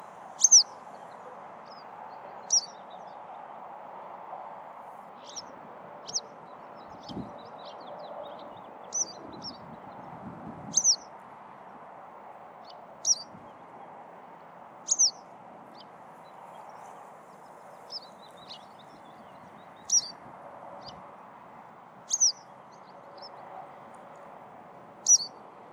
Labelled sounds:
Western Yellow Wagtail (Motacilla flava)
- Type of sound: alarm call, call
- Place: Ekmans, Umeå, Västerbottens län, Sweden
- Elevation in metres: 10
- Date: 2017-05-23 07:00